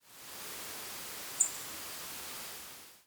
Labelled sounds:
Song Thrush (Turdus philomelos)
- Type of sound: nocturnal flight call
- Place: Urbanização Mato Santo Espírito, Tavira, Faro, Portugal
- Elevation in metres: 30
- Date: 2020-10-25 00:25